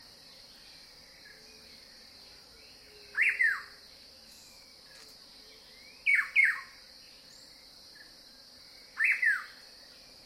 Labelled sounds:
Rosy Thrush-tanager (Rhodinocichla rosea)
- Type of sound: song
- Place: Rancho Primavera, El Tuito, Jalisco, Mexico
- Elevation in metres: 587
- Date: 2010-05-24 9:07
- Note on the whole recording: singing uncharacteristically very high and visibly in tree subcanopy